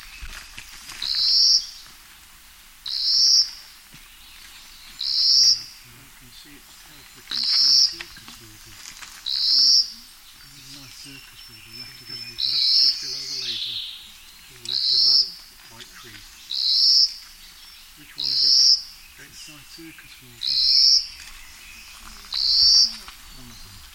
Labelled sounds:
Baikal Bush Warbler (Locustella davidi)
- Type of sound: song
- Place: Foping Nature Reserve, Qinling Mountains, Shaanxi, China
- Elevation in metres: 1600
- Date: 2015-05-27 09:00